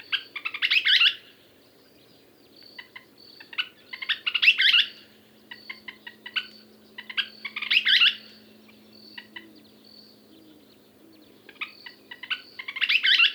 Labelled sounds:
Western Kingbird (Tyrannus verticalis)
- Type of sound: song